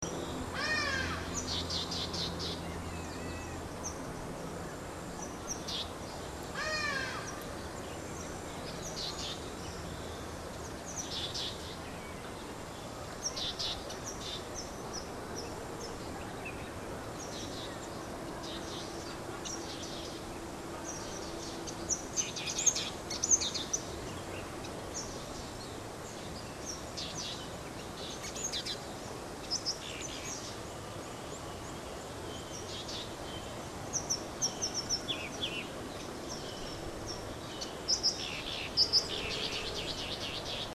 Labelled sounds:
White-bellied Tit (Melaniparus albiventris)
- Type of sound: song
- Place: Jamhuri Showgrounds, Nairobi, Kenya
- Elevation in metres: 1780
- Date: 2012-02-18